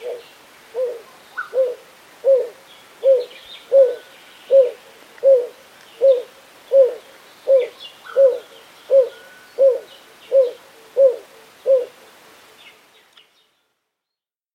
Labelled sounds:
Narina Trogon (Apaloderma narina)
- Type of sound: song